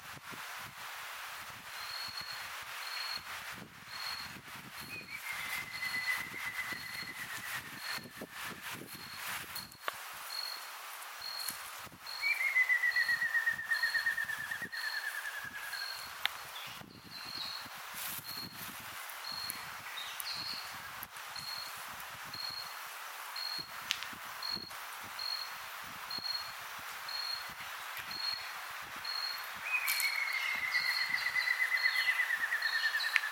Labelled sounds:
Brown-headed Paradise Kingfisher (Tanysiptera danae)
- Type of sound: song
- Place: Central Province, Papua New Guinea
- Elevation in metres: 380
- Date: 2019-09-05 07:00
- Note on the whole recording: Single individual calling from trees with sounds of mountain stream behind